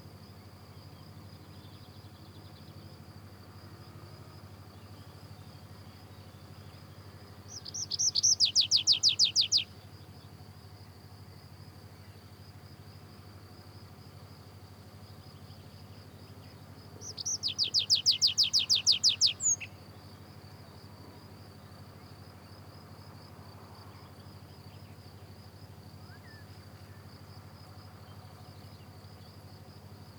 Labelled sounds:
Tree Pipit (Anthus trivialis)
- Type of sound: song